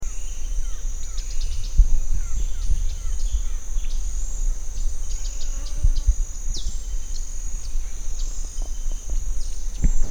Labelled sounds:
Cassin's Malimbe (Malimbus cassini)
- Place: Nhuca (near Chimongo), Buco Zau, Cabinda, Angola
- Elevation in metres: 100
- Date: 2023-06-09 10:00
- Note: First record of Cassin's Malimbe for Angola. Associated with the following publication: Mills MSL, Ferreira R, Vaz Pinto P. 2023. Twenty-three new bird species for Angola, including Mayombe National Park in Cabinda Province, and other noteworthy records. Ostrich 2023: 1-8